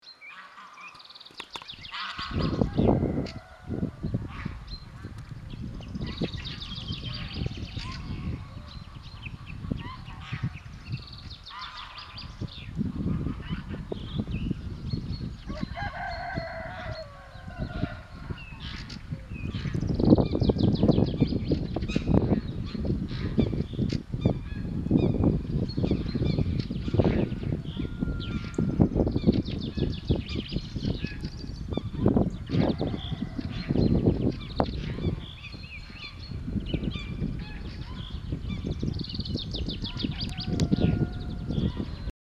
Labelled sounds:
Common Chaffinch (Fringilla coelebs)
- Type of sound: song
- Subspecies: coelebs
- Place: Toky, Pidvolochys'kyi district, Ternopil's'ka oblast, Ukraine
- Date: 2021-03-28 12:22